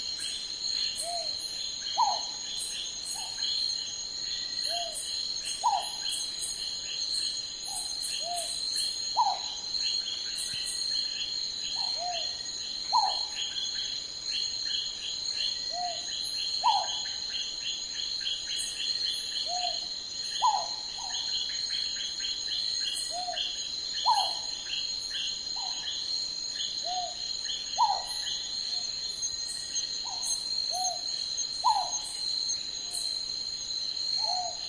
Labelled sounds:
Luzon Hawk-Owl (Ninox philippensis)
- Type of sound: song